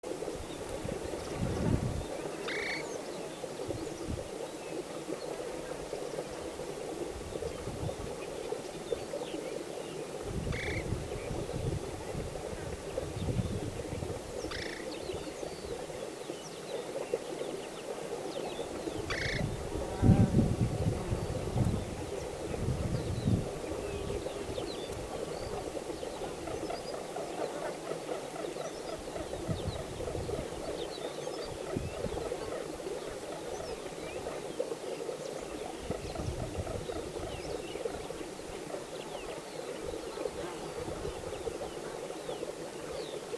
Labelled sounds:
Pallid Harrier (Circus macrourus)
- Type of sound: flight call
- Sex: male
- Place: Ayteke Bi District, Aktobe, Kazakhstan
- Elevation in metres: 240
- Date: 2014-05-17 14:00